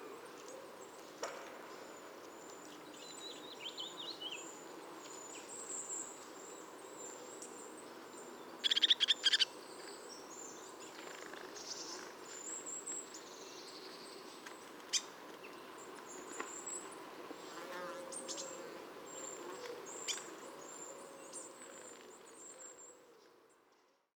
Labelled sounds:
European Crested Tit (Lophophanes cristatus)
- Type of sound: call